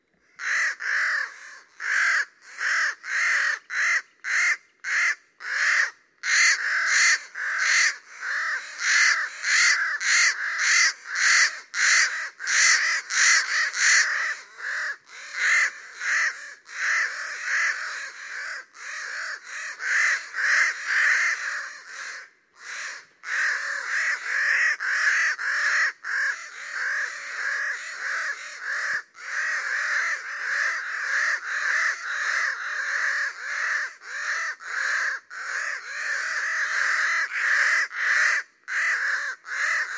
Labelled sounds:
Hispaniolan Palm Crow (Corvus palmarum)
- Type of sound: call
- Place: El Aceitellar, Pedernales, Dominican Republic
- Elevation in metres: 950
- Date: 2016-03-18 08:00